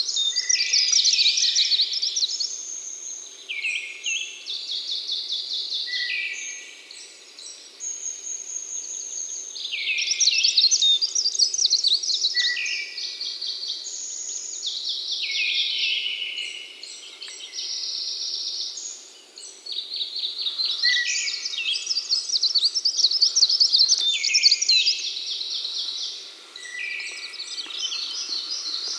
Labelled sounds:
Two-barred Warbler (Phylloscopus plumbeitarsus)
- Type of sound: song
- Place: Road to Teplie Ozera, Irkutsk Oblast, Russian Federation
- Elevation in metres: 480
- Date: 2019-06-20 05:00